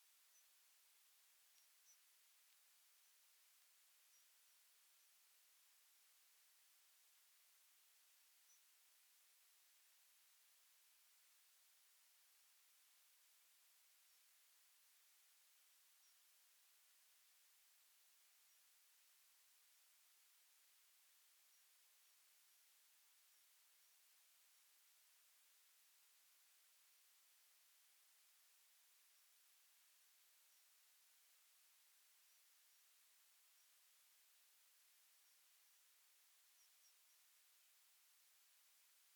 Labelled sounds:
Dunnock (Prunella modularis)
- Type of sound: alarm call
- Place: Saint-Pierre-Quiberon, Morbihan, Bretagne, France
- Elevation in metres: 10
- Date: 2019-10-20 11:30
- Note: An adult bird, calling in front of me